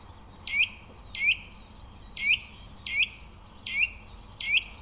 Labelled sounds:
Eurasian Nuthatch (Sitta europaea)
- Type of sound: call
- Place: Villorba (near Quadrivio), Provincia di Treviso, Veneto, Italy
- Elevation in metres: 40
- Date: 2020-11-24 19:00